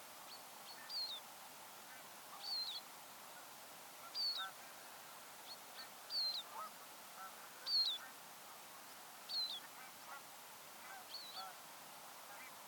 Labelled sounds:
Eurasian Siskin (Spinus spinus)
- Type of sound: flight call
- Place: De Zoom - Kalmthoutse Heide (near Kalmthout), Antwerpen, Vlaanderen, Belgium
- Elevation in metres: 20
- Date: 2019-10-14 00:00